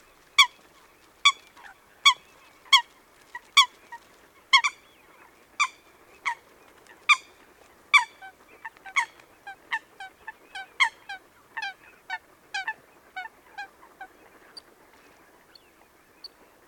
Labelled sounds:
Eurasian Coot (Fulica atra)
- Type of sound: call
- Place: Gmina Rydzyna (near Tarnowa Łąka), Leszno County, Greater Poland Voivodeship, Poland
- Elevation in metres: 80
- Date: 2022-03-06 10:22